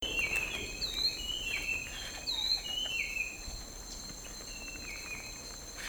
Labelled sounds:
White-breasted Wood Wren (Henicorhina leucosticta)
- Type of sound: song
- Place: La Fortuna, San Carlos, Provincia de Alajuela, Costa Rica
- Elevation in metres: 700
- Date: 2017-02-13 16:00
- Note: Another mystery song or call? Heard along the red trail in Arenal Volcano NP in late afternoon. Has somebody any idea? Thank you very much for your help